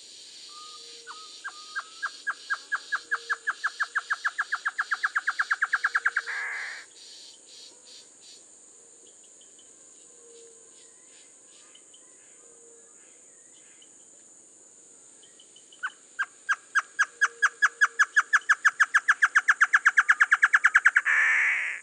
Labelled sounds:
Great Antshrike (Taraba major)
- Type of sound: song